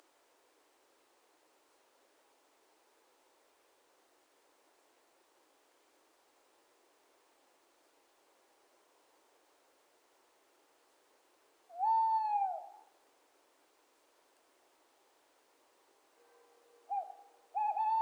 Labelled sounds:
Tawny Owl (Strix aluco)
- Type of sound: song
- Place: Dünserberg, Feldkirch, Vorarlberg, Austria
- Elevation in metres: 1300
- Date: 2014-04-06
- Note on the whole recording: Zoom H2, Higpass Filter 500Hz 6db + 300Hz 48db + Rauschverminderung